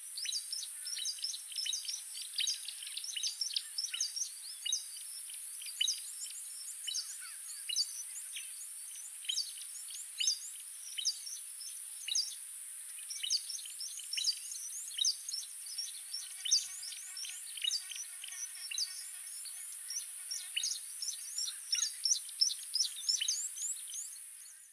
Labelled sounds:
Singing Cisticola (Cisticola cantans)
- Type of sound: song
- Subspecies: swanzii
- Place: Sandicoly (est), Fatick, Senegal
- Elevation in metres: 10
- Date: 2017-06-18 10:45